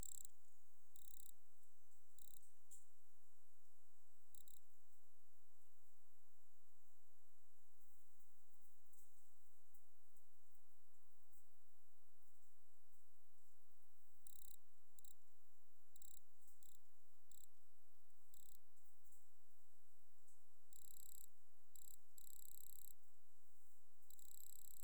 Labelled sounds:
Wood Cricket (Nemobius sylvestris)
- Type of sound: calling song
- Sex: male
- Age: adult
- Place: Molenhoek, De Bongerd, Netherlands
- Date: 2017-08-28 20:56